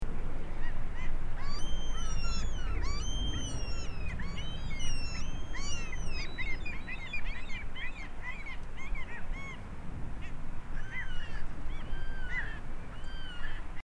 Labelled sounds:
Common Gull (Larus canus)
- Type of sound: call
- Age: adult
- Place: Scousburgh, Shetland Islands, Scotland, United Kingdom
- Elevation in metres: 0
- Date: 2023-02-02 09:00
- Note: Calls from birds on shore of loch